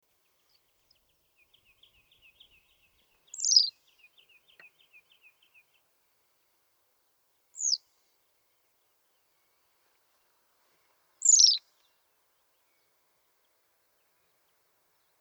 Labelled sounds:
Western Yellow Wagtail (Motacilla flava)
- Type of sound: call
- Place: Tynset, Hedmark, Norway
- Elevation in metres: 950
- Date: 2013-06-15 09:30